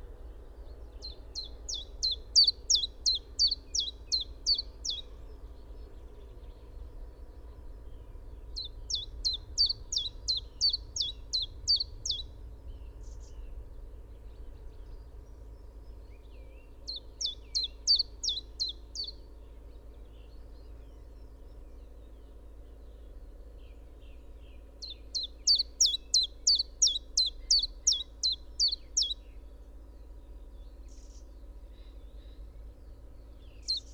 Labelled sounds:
Common Chiffchaff (Phylloscopus collybita)
- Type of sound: song